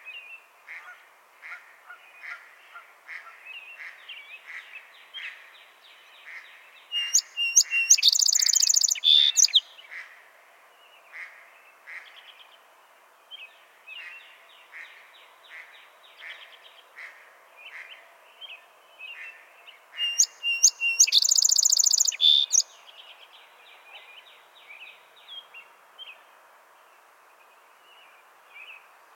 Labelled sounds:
Song Sparrow (Melospiza melodia)
- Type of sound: song